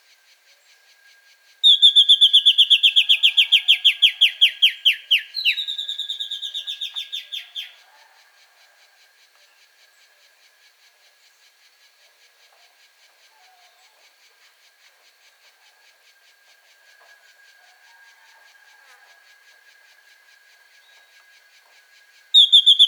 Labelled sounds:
White-bellied Antbird (Myrmeciza longipes)
- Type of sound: song
- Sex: female, male
- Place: Mana Dulce, Cundinamarca, Colombia
- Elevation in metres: 380
- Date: 2020-03-04 08:30